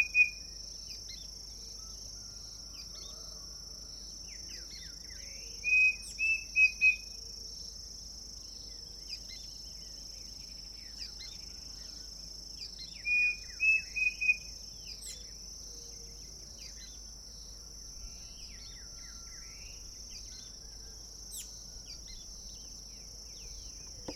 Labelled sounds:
Pavonine Cuckoo (Dromococcyx pavoninus)
- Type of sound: song